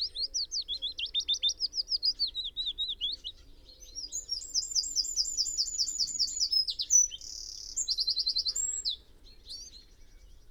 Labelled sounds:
Willow Warbler (Phylloscopus trochilus)